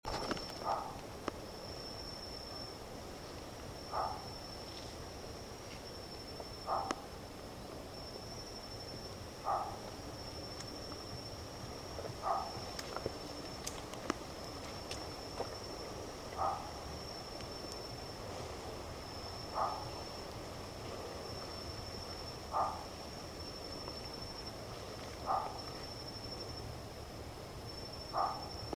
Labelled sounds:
Golden Fruit Dove (Ptilinopus luteovirens)
- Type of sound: call
- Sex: male
- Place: Colo i Suva Forest Park, Fiji
- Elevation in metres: 80
- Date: 2015-09-13 09:00
- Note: Hard to see in the foliage, this glistening yellow bird matches the leaves of this species of tree remarkably well